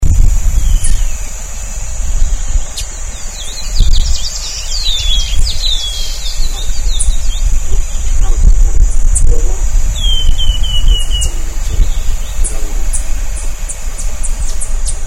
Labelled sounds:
Golden-faced Tyrannulet (Zimmerius chrysops)
- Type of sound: song
- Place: Rio Claro, Doradal, Antioquia, Colombia
- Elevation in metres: 1500
- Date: 2009-07-04 09:00